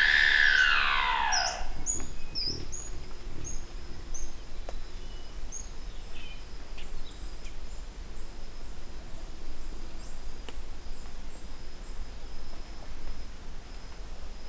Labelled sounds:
Wattled Guan (Aburria aburri)
- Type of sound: song